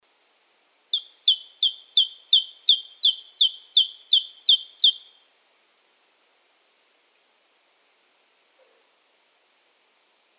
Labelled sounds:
Great Tit (Parus major)
- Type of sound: song
- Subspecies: kapustini
- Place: Erdene, Ulaanbaatar (approx location), Mongolia
- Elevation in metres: 2000
- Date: 2019-05-20 13:53